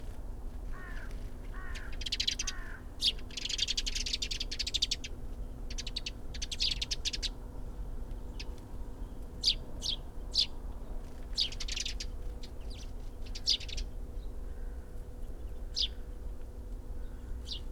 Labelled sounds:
Eurasian Tree Sparrow (Passer montanus)
- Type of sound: call
- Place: Ryedale District (near Helperthorpe), North Yorkshire, England, United Kingdom
- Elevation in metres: 80
- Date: 2014-01-24 08:47